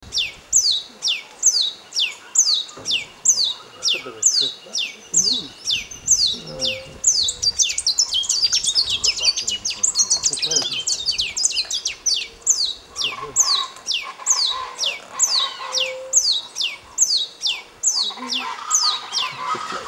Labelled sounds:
Orinoco Saltator (Saltator orenocensis)
- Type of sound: song
- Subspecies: orenocensis
- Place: Hato Pinero, Bosque Mataje, Cojedes, Venezuela
- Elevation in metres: 80
- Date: 2006-02-27 08:00
- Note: Singing from the top of a tree